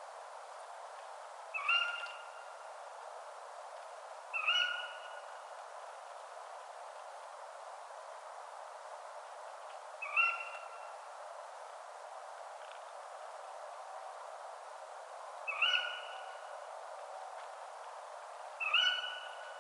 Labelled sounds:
Tawny Owl (Strix aluco)
- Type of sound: call